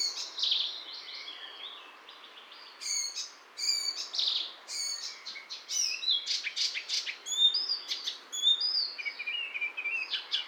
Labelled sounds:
Icterine Warbler (Hippolais icterina)
- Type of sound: song